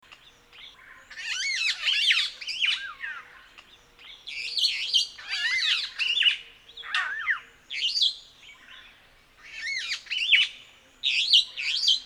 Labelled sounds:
Rüppell's Starling (Lamprotornis purpuroptera)
- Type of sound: song
- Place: Gambela, trail from the Metu road to the Baro River, Ethiopia
- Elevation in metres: 460
- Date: 2014-12-14 16:00
- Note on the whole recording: natural vocalizations; song from two or three birds from the canopy of a large tree in tall secondary forest